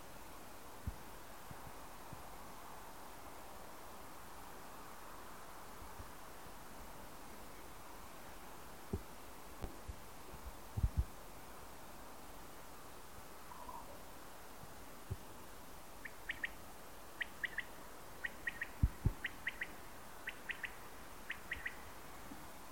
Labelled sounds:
Common Quail (Coturnix coturnix)
- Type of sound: song